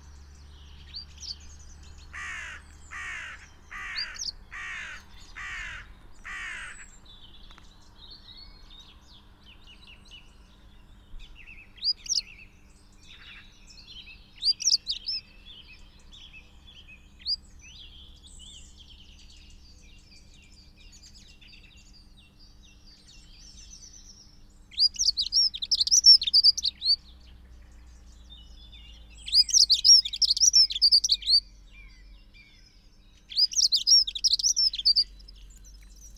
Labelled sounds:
Dunnock (Prunella modularis)
- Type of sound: song